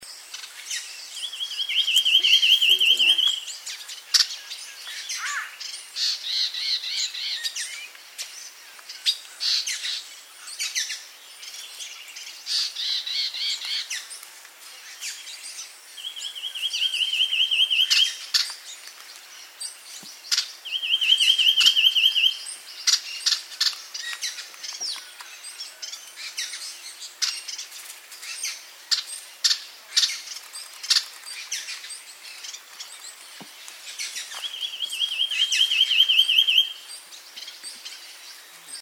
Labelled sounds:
Ashy-headed Greenlet (Hylophilus pectoralis)
- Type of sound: call, song
- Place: Itacoatiara, State of Amazonas, Brazil
- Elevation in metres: 10
- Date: 2015-09-17 13:00